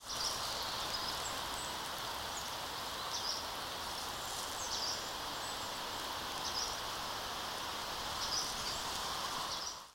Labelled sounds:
Hume's Leaf Warbler (Phylloscopus humei)
- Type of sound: call
- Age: adult
- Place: Aa-landen, Zwolle, Overijssel, Netherlands
- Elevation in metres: 0
- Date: 2022-02-05 09:00